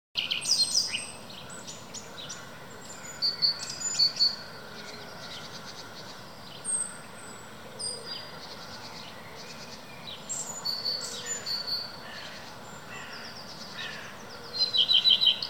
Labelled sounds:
Common Redstart (Phoenicurus phoenicurus)
- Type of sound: song
- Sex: male
- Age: adult
- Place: Chalon-sur-Saône, Saône-et-Loire, Bourgogne-Franche-Comté, France
- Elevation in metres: 180
- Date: 2020-04-12 08:00